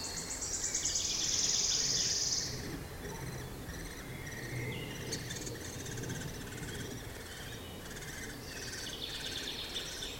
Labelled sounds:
Wood Warbler (Phylloscopus sibilatrix)
- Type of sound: song